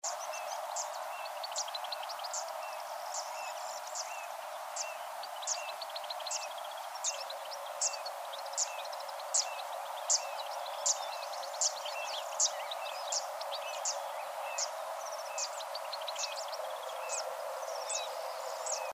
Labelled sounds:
Zitting Cisticola (Cisticola juncidis)
- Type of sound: song
- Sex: male
- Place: corredor del guadaíra, sevilla, andalucía, Spain
- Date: 2015-03-07
- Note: A male sing flying over me. River with many trees and principally tamarix. Un macho canta sobrevolándome. Un arroyo con algunos árboles variados, hábitat bastante degradado en los alrededores pero con un buen tarajal